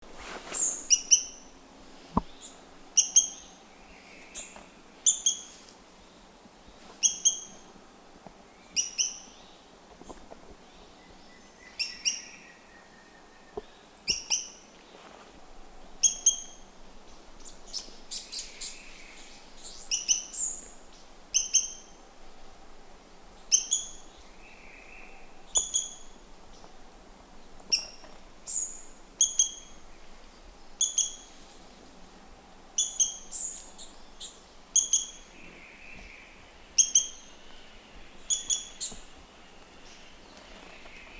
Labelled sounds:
Drab-breasted Bamboo Tyrant (Hemitriccus diops)
- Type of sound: call
- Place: Monte Alegre, Telêmaco Borba, Paraná, Brazil
- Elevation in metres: 850
- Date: 2013-07-11 07:00